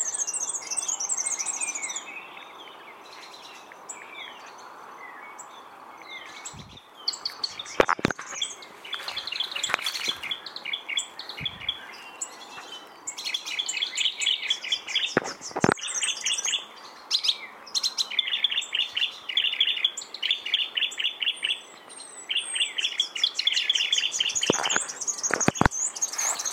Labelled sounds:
Southern Double-collared Sunbird (Cinnyris chalybeus)
- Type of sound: song